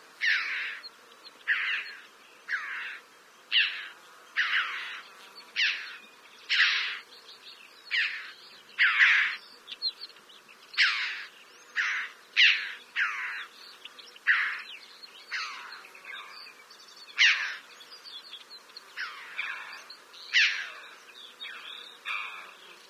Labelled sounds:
Red-billed Chough (Pyrrhocorax pyrrhocorax)
- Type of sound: call